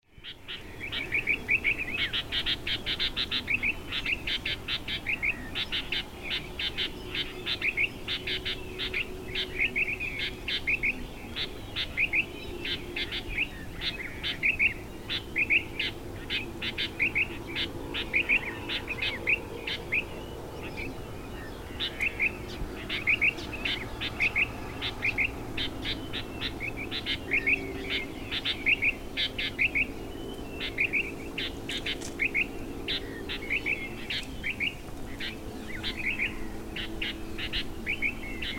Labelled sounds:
Sooty-headed Bulbul (Pycnonotus aurigaster)
- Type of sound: call
- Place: Nam Kham Nature Reserve, Chiang Saen District, Chiang Rai, Thailand
- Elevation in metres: 360
- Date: 2016-02-20 07:09